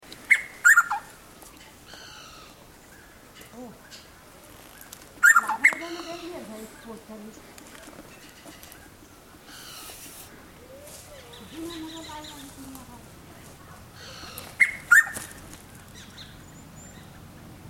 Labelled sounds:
Rusty-cheeked Scimitar Babbler (Erythrogenys erythrogenys)
- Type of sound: song
- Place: Near Pangot, Uttarakhand, India
- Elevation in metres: 2000
- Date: 2011-01-29